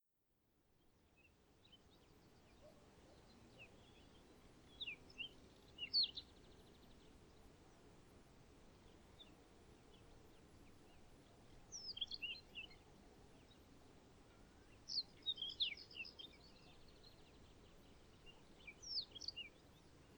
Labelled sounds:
Whinchat (Saxicola rubetra)
- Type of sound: song
- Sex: male
- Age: adult
- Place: Gmina Kłaj (near Chobot), Powiat wielicki, małopolskie, Poland
- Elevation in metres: 190
- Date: 2020-04-23 16:00
- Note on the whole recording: Noise reduction applied